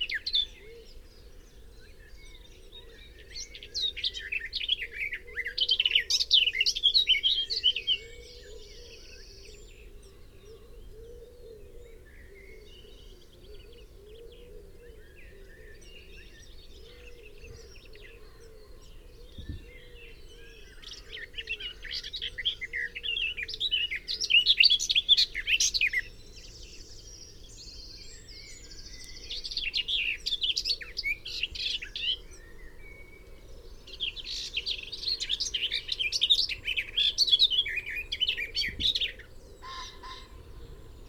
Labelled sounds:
Garden Warbler (Sylvia borin)
- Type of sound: song